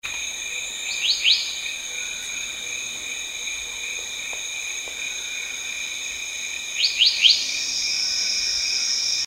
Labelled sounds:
Rufous-vented Paradise Flycatcher (Terpsiphone rufocinerea)
- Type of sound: song
- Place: Korup National Park, Cameroon
- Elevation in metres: 100
- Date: 2012-03-29
- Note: singing from a small tree at the entrance to Picathartes Knoll